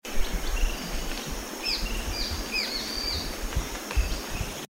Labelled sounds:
Silvery-flanked Antwren (Myrmotherula luctuosa)
- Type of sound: call
- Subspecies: luctuosa
- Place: Santa Cruz Cabrália, Bahia, Brazil
- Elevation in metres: 130
- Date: 2011-10-28 07:00
- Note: FNJV 29763 - Casa da Floresta